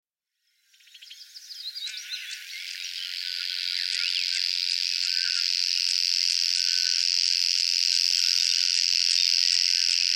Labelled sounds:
Savi's Warbler (Locustella luscinioides)
- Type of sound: aberrant song
- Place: Horstermeer near NERA, Netherlands
- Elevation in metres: 0
- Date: 2010-05-05 07:00